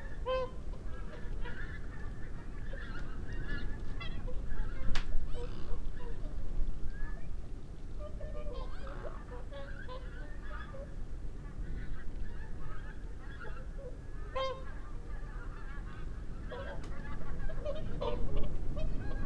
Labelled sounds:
Whooper Swan (Cygnus cygnus)